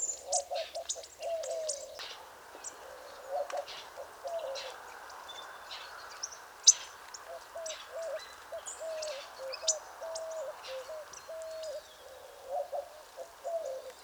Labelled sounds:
White-winged Dove (Zenaida asiatica)
- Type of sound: song
- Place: Guadalupe Hidalgo, San Lorenzo Cacaotepec, Oaxaca, Mexico
- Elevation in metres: 1600
- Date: 2022-01-04 08:30